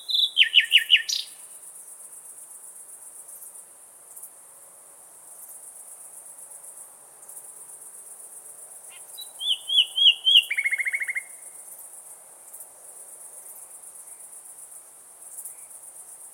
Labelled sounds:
Common Nightingale (Luscinia megarhynchos)
- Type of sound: song